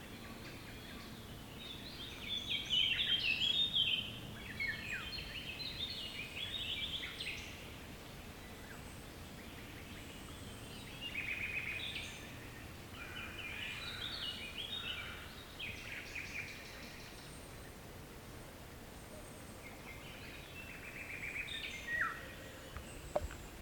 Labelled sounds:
Eurasian Golden Oriole (Oriolus oriolus)